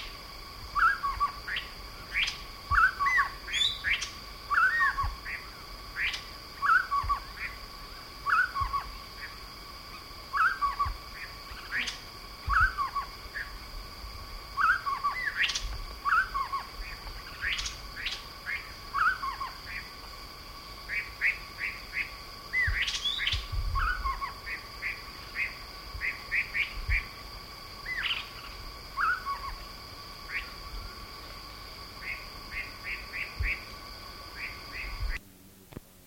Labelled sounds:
Red-billed Scimitar Babbler (Pomatorhinus ochraceiceps)
- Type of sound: call